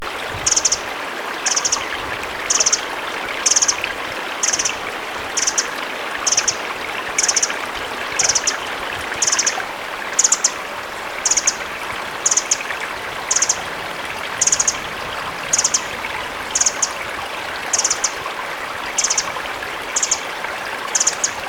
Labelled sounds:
Pacific Wren (Troglodytes pacificus)
- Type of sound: call
- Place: Prescott National Forest (near Mayer), Yavapai County, Arizona, United States
- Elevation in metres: 1800
- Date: 2015-03-07 11:30
- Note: Calling from mixed conifer forest